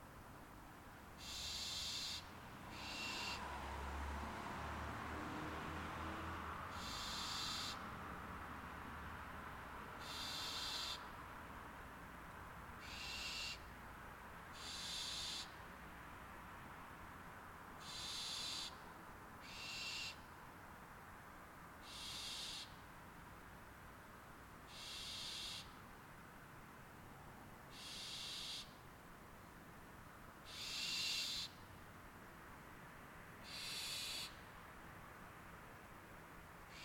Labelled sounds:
Western Barn Owl (Tyto alba)